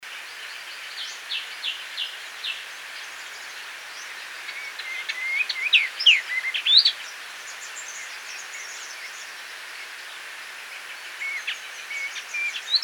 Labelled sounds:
Mountain Yellow Warbler (Iduna similis)
- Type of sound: song
- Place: Kirinyaga County, Kenya
- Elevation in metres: 2100
- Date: 2018-11-14 07:17